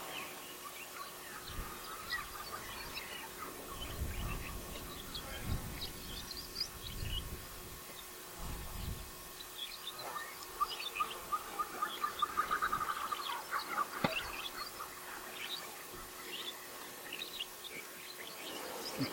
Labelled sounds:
Tibetan Snowcock (Tetraogallus tibetanus)